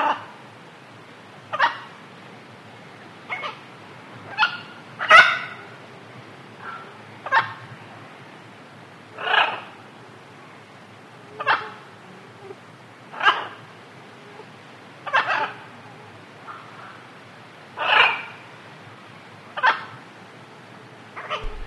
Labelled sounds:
Blue-and-yellow Macaw (Ara ararauna)
- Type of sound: call